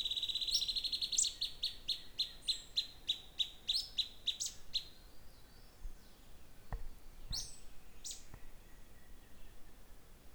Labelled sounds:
Lesser Woodcreeper (Xiphorhynchus fuscus)